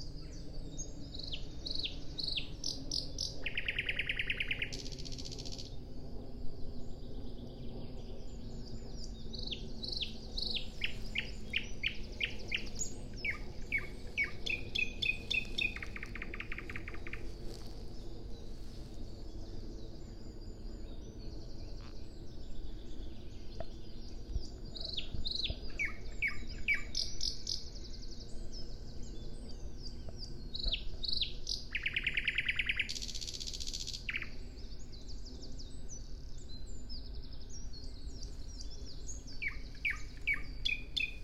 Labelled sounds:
Thrush Nightingale (Luscinia luscinia)
- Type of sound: song